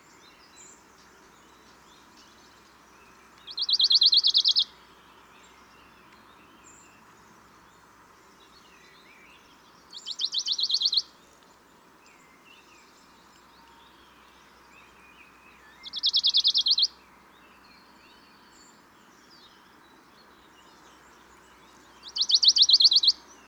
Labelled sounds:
Western Bonelli's Warbler (Phylloscopus bonelli)